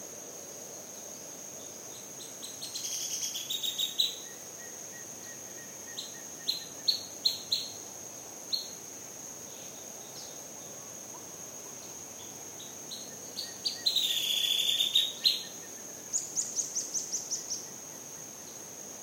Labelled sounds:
Lesser Woodcreeper (Xiphorhynchus fuscus)
- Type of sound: call, song
- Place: Guaratuba, Paraná, Brazil
- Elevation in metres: 0
- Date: 2022-01-16 06:30